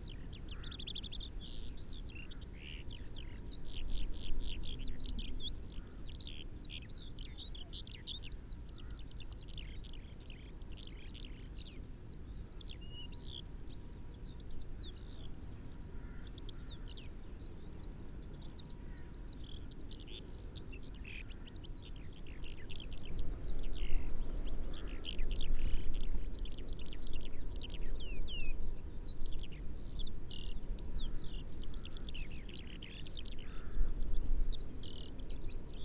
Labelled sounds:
Eurasian Skylark (Alauda arvensis)
- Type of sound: song